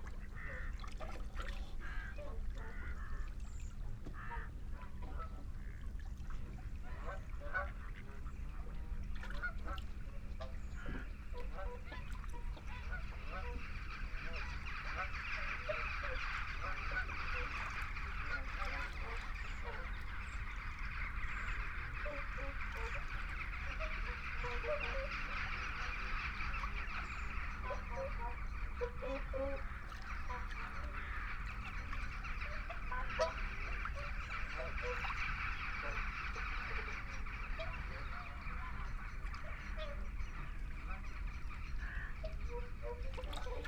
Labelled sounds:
Whooper Swan (Cygnus cygnus)